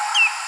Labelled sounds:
Lesser Yellowlegs (Tringa flavipes)
- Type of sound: flight call
- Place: Privanzas Los Mochis Ahome, Sinaloa, Mexico
- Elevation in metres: 10
- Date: 2019-08-05 21:30
- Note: recorded with oldbird 21 c microphone